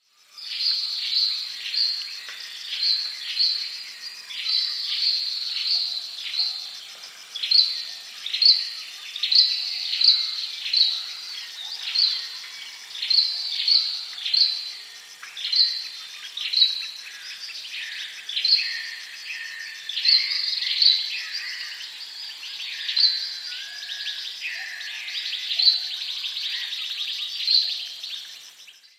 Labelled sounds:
Ashy Tailorbird (Orthotomus ruficeps)
- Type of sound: song
- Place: near Borneo Rainforest Lodge, Danum Valley, Sabah, Malaysia
- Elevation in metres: 180
- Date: 2015-07-16 08:30